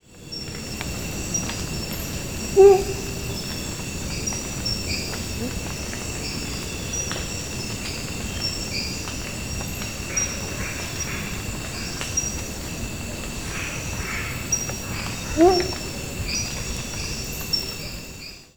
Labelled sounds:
Crested Owl (Lophostrix cristata)
- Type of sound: call
- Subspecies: cristata
- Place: Terminal - Jardim Botânico, Manaus, Amazonas, Brazil
- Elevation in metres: 110
- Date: 2020-02-23 05:30